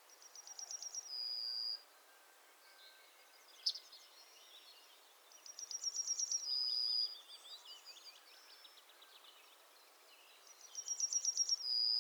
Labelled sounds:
Yellowhammer (Emberiza citrinella)